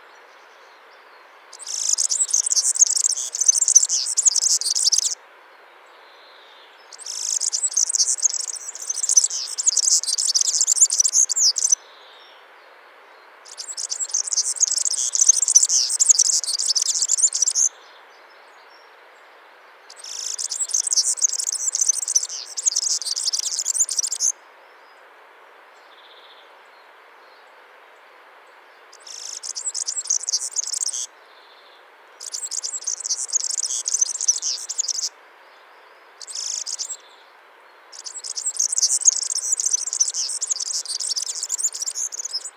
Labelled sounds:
European Serin (Serinus serinus)
- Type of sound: song